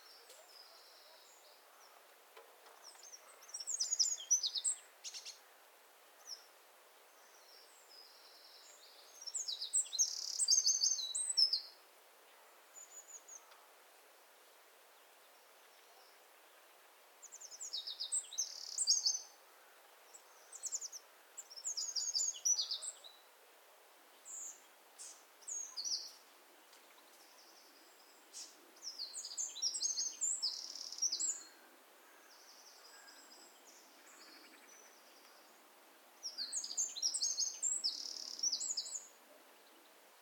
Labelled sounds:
Eurasian Wren (Troglodytes troglodytes)